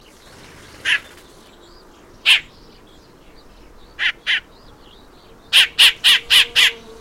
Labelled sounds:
Red-fronted Rosefinch (Carpodacus puniceus)
- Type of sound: call
- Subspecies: longirostris
- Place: Hainan Zangzuzizhizhou, Qinghai Sheng, China
- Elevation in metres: 3500
- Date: 2016-06-14 11:30
- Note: pair together, only one bird calling, same as XC327909